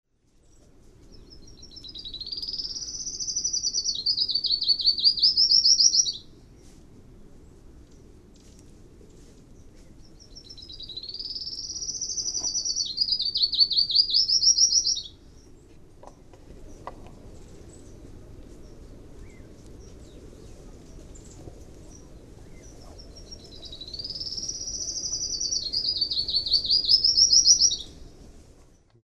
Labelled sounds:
Pale-legged Warbler (Myiothlypis signata)
- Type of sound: song
- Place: Machu Picchu, Cuzco, Peru
- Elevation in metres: 2500
- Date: 2011-11-06 14:00